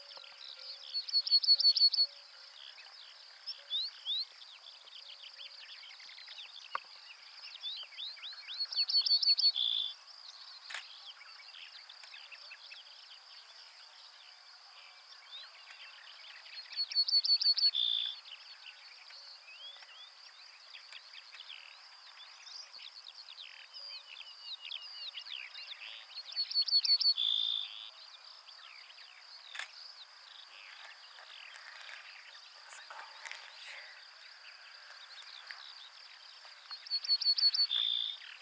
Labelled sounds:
Ortolan Bunting (Emberiza hortulana)
- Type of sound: song
- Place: Arrondissement de Florac (near Hures-la-Parade), Lozère, Occitanie, France
- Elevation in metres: 950
- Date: 2022-05-18 08:30